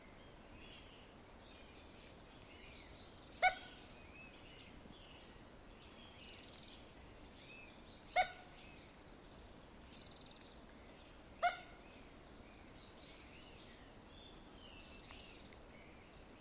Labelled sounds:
Chestnut-throated Huet-huet (Pteroptochos castaneus)
- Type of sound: call
- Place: Reserva Nacional Altos de Lircay, Vilches, Region VII, Chile
- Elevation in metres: 1405
- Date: 2011-11-13 6:32
- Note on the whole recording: Natural vocalisation. Distance to mic. 8m. Watched calling from 1m above ground on log and rocks